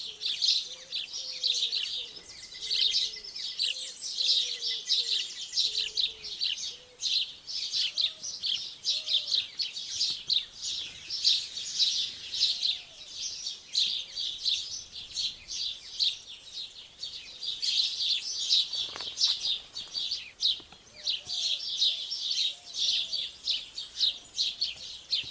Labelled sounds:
House Sparrow (Passer domesticus)